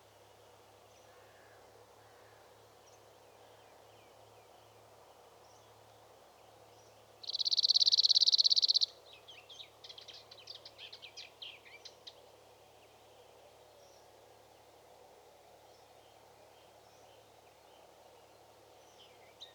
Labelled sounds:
Cirl Bunting (Emberiza cirlus)
- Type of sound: song